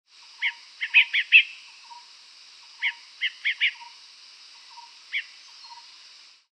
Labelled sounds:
Cinereous Bulbul (Hemixos cinereus)
- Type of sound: call
- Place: Base of Old road to Fraser's Hill. The Gap, Pahang, Malaysia
- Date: 2014-05-27 10:00